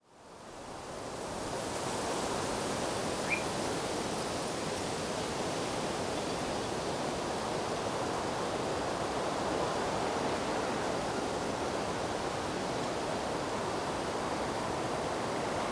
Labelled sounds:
European Nightjar (Caprimulgus europaeus)
- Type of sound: call, song
- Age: adult
- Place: União das freguesias de Luz de Tavira e Santo Estêvão (near Luz), Tavira, Faro, Portugal
- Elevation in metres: 10
- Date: 2023-07-13 5:41
- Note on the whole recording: Windy Editing: Audacity (High-pass filter 250Hz/6dB, sound normalized to -3dB)